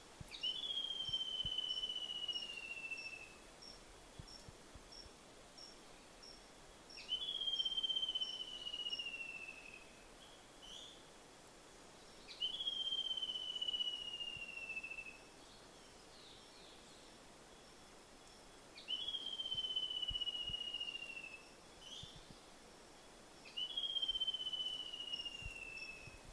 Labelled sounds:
Trilling Gnatwren (Ramphocaenus melanurus)
- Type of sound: song
- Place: TCU Research Station, Costa Rica
- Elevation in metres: 800
- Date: 2011-03-19 06:00